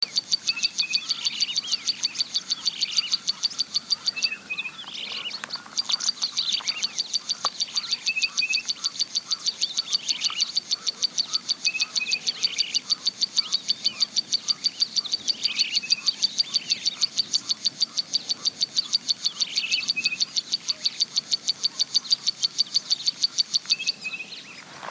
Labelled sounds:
Black-chested Prinia (Prinia flavicans)
- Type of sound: song
- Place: Benfontijn Gamereserve, Lejweleputswa, Free State, South Africa
- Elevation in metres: 1200
- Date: 2013-01-10